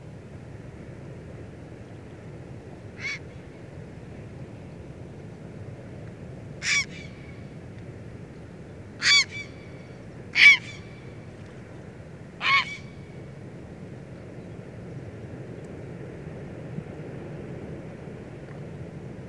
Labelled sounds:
Grey Heron (Ardea cinerea)
- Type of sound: nocturnal flight call
- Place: Ballyvoge, Cork, County Cork, Ireland
- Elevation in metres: 50
- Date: 2022-05-13 02:00